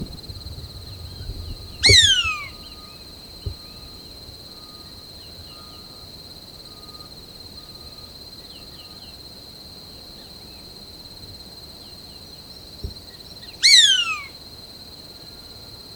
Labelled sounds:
Crane Hawk (Geranospiza caerulescens)
- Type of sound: call
- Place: Águas de Santa Bárbara, Águas de Santa Bárbara, São Paulo, Brazil
- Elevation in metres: 550
- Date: 2018-06-14 07:00